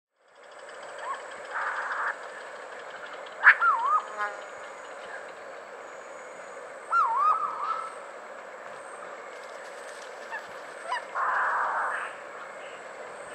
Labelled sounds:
Purple-throated Fruitcrow (Querula purpurata)
- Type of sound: call
- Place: Mozeskreek area, W Suriname, Suriname
- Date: 2014-03-13 11:00